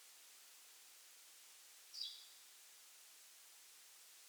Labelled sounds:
Eurasian Skylark (Alauda arvensis)
- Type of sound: nocturnal flight call
- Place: Hov, Uppsala, Uppsala län, Sweden
- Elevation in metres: 30
- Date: 2020-09-06 02:36
- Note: Device Olympus LS-P1, Mic Primo EM172. EQ, HPF 4000 Hz 6 dB Rollof